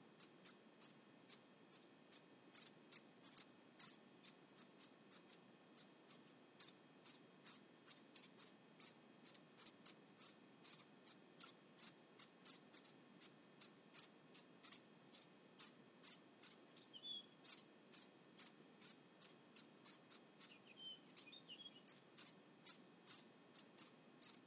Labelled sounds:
Mountain Tailorbird (Phyllergates cucullatus)